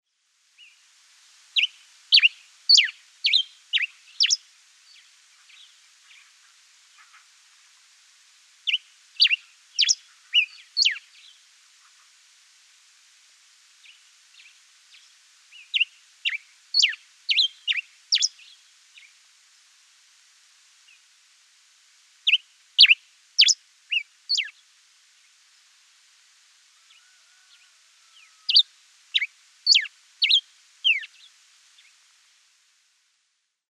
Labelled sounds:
Diuca Finch (Diuca diuca)
- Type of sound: song
- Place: Villa Pehuenia, Alumine, Neuquen, Argentina
- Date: 2005-01-23